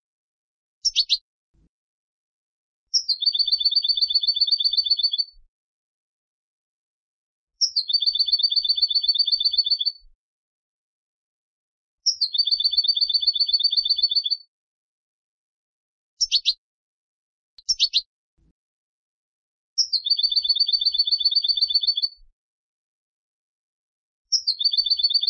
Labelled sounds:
European Goldfinch (Carduelis carduelis)
- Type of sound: song